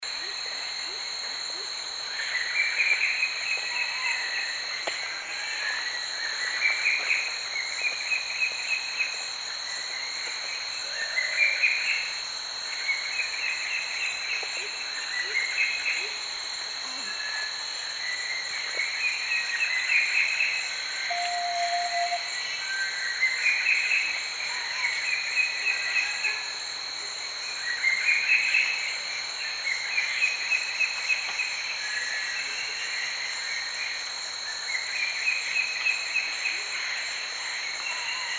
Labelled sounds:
Black-capped Paradise Kingfisher (Tanysiptera nigriceps)
- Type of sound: song
- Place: Mt. Garbuna, West New Britain Province, Papua New Guinea
- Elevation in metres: 280
- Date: 2007-07-06 18:04